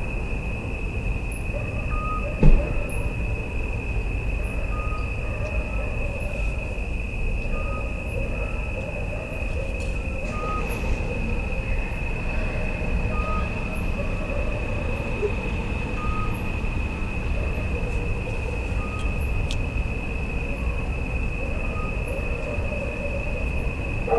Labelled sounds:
Eurasian Scops Owl (Otus scops)
- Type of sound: song